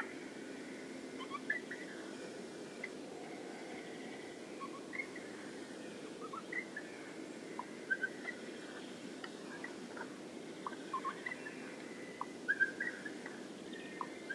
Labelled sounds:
Black Woodpecker (Dryocopus martius)